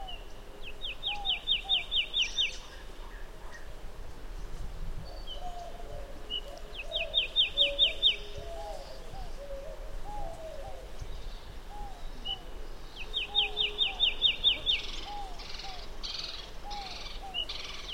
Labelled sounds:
Golden Vireo (Vireo hypochryseus)
- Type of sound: song